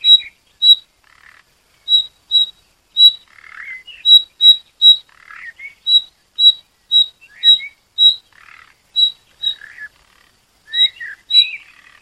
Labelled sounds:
Common Nightingale (Luscinia megarhynchos)
- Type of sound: call